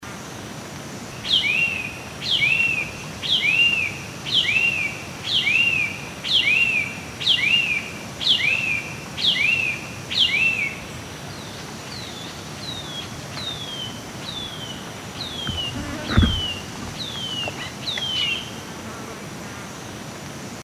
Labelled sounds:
Makira Cicadabird (Edolisoma salomonis)
- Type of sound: song
- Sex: male
- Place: lower Baranaigasi Ridge, Makira, Solomon Islands
- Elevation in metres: 350
- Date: 2006-12-05 09:30
- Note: Tape ref. B 145-149